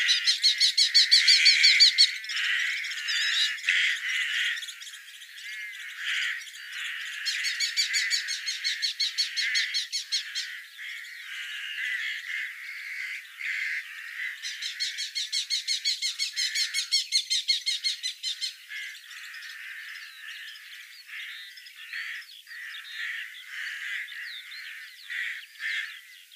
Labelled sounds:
Red-footed Falcon (Falco vespertinus)
- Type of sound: call